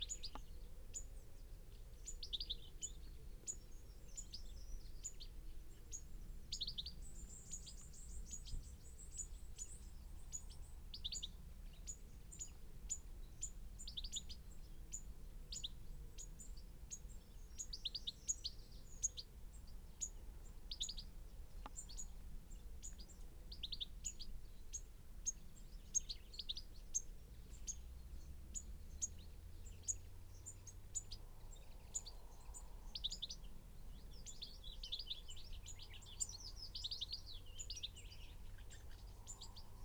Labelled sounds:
European Goldfinch (Carduelis carduelis)
- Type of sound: call, flight call
- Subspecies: britannica
- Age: adult
- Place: Ryedale District (near Helperthorpe), North Yorkshire, England, United Kingdom
- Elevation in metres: 80
- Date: 2020-08-18 06:30
- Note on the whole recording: Goldfinch call ... dpa 4060s in parabolic to MixPre 3 ... not edited ... background noise